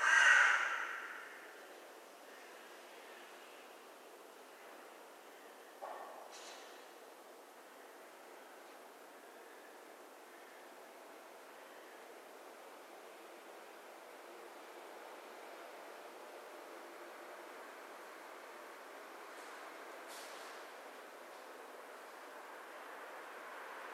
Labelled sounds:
Hooded Crow (Corvus cornix)